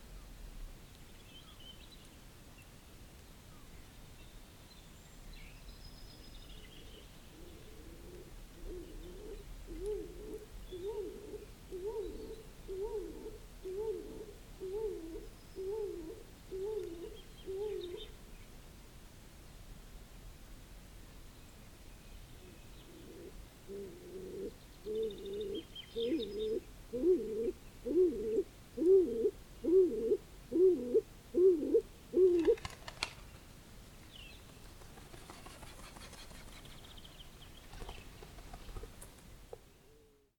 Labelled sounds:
Stock Dove (Columba oenas)
- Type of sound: song